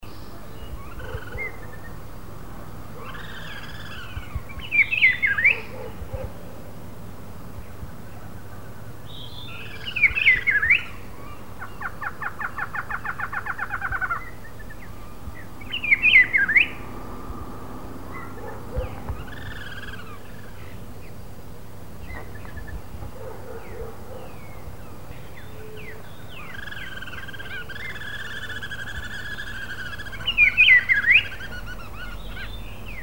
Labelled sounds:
Apical Flycatcher (Myiarchus apicalis)
- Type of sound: song
- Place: Barrio El Poblado (alrededores de San Gil), Vereda Buenos Aires, municipio San Gil, Santander, Colombia
- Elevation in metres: 1100
- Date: 2000-07-03 09:00